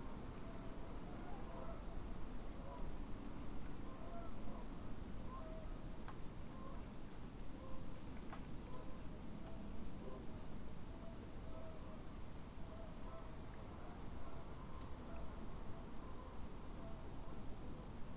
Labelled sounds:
Whooper Swan (Cygnus cygnus)